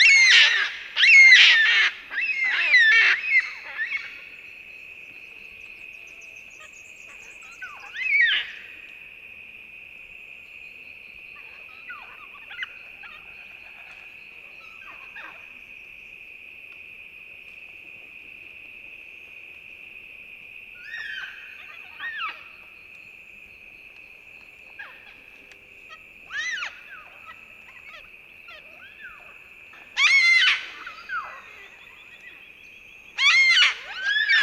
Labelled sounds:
Yellow-tailed Black Cockatoo (Zanda funerea)
- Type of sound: call